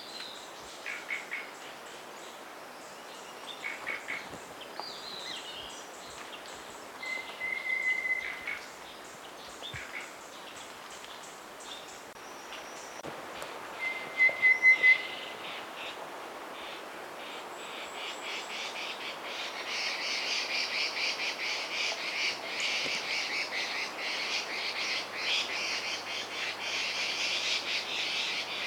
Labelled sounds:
Steere's Liocichla (Liocichla steerii)
- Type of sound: call
- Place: Cuifeng Shan, Nantou County, Taiwan
- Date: 2002-01-03
- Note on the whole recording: calls of flock